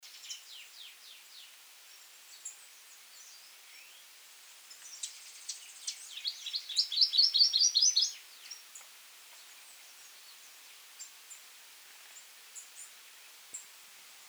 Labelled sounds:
Black-crested Warbler (Myiothlypis nigrocristata)
- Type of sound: song
- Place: Manaure, Cesar, Colombia
- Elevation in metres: 2700
- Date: 2022-11-10 10:22